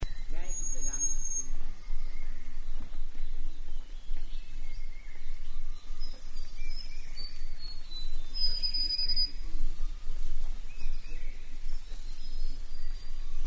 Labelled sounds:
Broad-billed Warbler (Tickellia hodgsoni)
- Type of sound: song
- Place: Mandala Pass, Arunachal Pradesh, India
- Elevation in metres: 2000
- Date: 2011-04-15 07:00